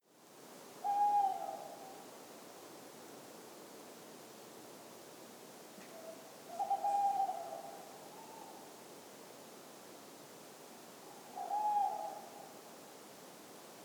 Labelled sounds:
Tawny Owl (Strix aluco)
- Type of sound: song
- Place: Sainte-Colombe-sur-Guette, Aude, Occitanie, France
- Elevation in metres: 1400
- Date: 2021-02-28 06:20
- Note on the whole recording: High-pass filtered (250Hz, 6dB). d100 + em272 clippy stereo